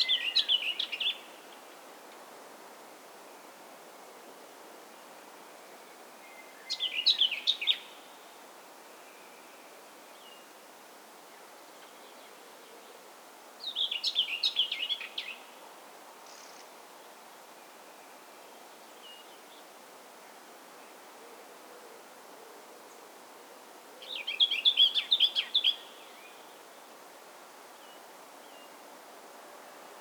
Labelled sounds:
Hume's Whitethroat (Curruca althaea)
- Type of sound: song